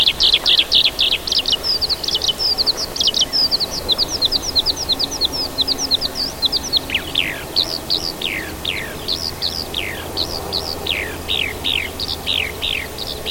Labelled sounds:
Oriental Skylark (Alauda gulgula)
- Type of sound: song
- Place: Haixi, Qinghai, China
- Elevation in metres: 3300
- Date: 2014-07-04 08:30